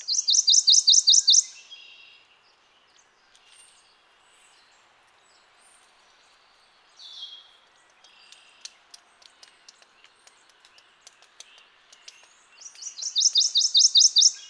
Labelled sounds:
Prothonotary Warbler (Protonotaria citrea)